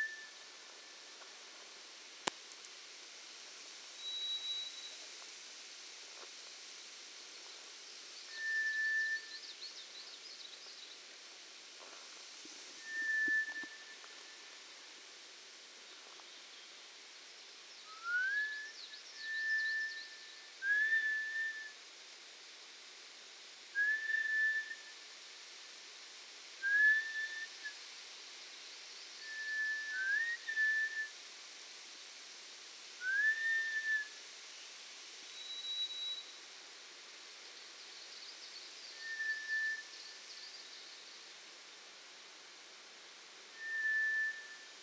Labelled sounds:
White's Thrush (Zoothera aurea)
- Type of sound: song